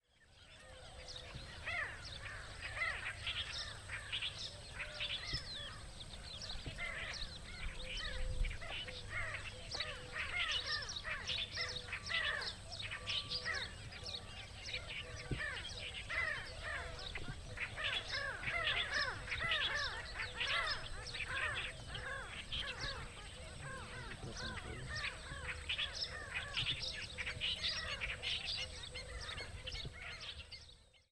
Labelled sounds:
Pin-tailed Sandgrouse (Pterocles alchata)
- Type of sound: flight call
- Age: adult
- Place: Al Qudra Lake, United Arab Emirates
- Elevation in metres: 70
- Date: 2020-05-15 08:00
- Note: Calls from small groups flying over earth fields. An introduced population is now breeding at in this area. Exact location has been shifted somewhat as true site is somewhat sensitive